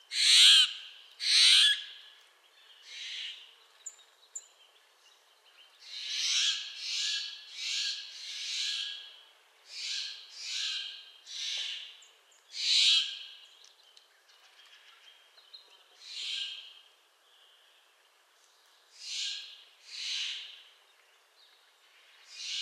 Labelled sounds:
Steller's Jay (Cyanocitta stelleri)
- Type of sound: call